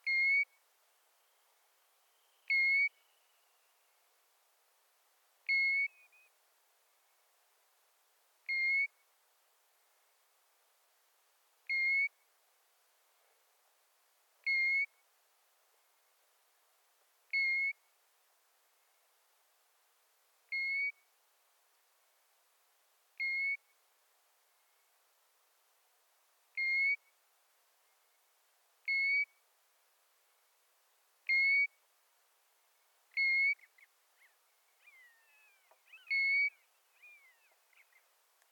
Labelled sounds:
European Golden Plover (Pluvialis apricaria)
- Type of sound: alarm call
- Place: Stortjärnen, Ljungdalen, Jämtland, Sweden
- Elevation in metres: 850
- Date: 2015-07-01 21:46
- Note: Continous beeping from one bird of a pair close to our tent, probably with a nest nearby